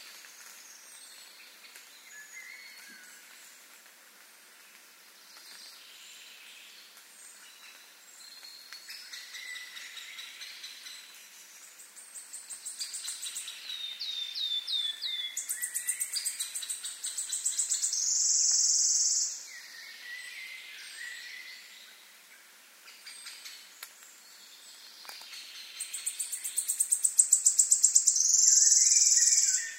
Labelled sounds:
Wood Warbler (Phylloscopus sibilatrix)
- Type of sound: song